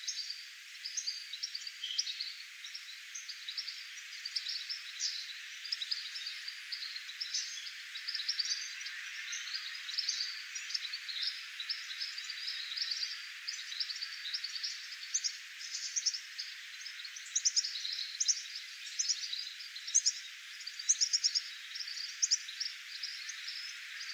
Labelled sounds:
European Goldfinch (Carduelis carduelis)
- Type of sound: song